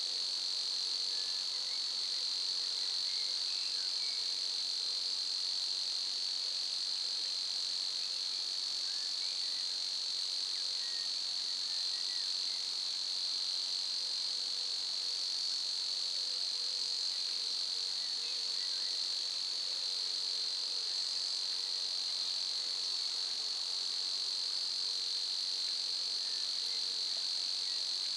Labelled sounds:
Savi's Warbler (Locustella luscinioides)